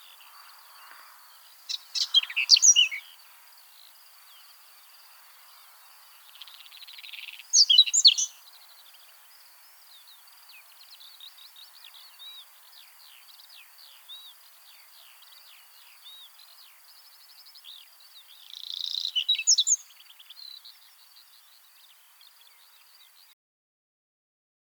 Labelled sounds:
Whinchat (Saxicola rubetra)